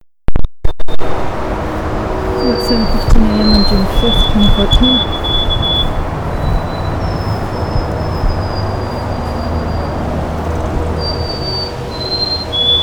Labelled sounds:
White-throated Sparrow (Zonotrichia albicollis)
- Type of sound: song
- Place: White Court, Canada
- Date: 2016-06-05 07:15